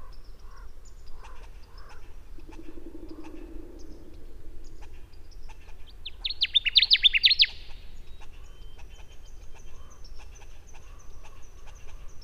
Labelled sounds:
Connecticut Warbler (Oporornis agilis)
- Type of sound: song